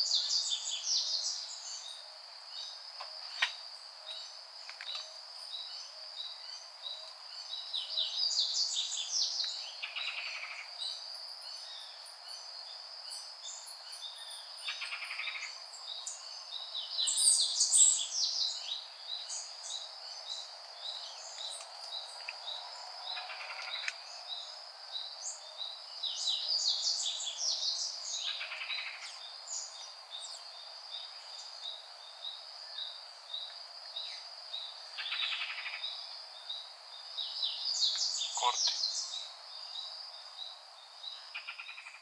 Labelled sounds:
Green Hermit (Phaethornis guy)
- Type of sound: song